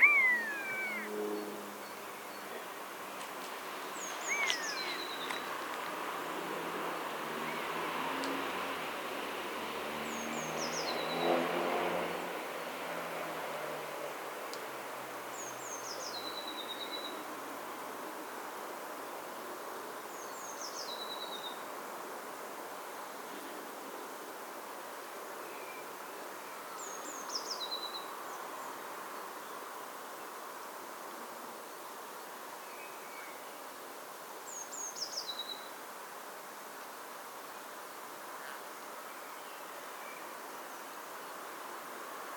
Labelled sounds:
Common Buzzard (Buteo buteo)
- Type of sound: flight call